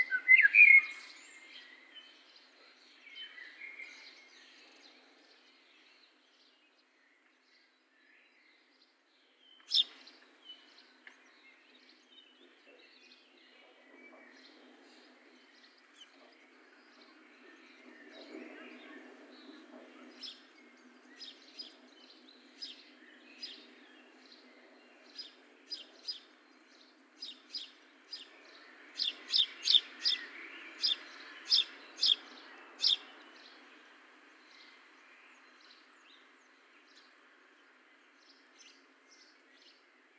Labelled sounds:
Common Blackbird (Turdus merula)